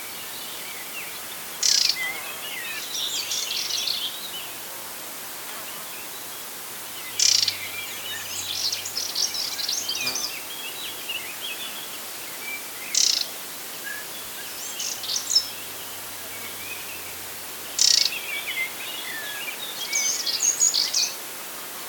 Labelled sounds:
Moltoni's Warbler (Curruca subalpina)
- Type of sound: call
- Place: Near Dorgali, Sardinia, Italy
- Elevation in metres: 700
- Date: 2022-06-18 08:30